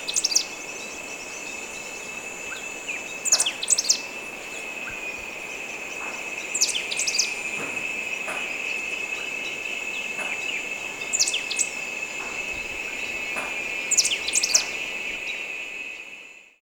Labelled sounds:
White-lored Euphonia (Euphonia chrysopasta)
- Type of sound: song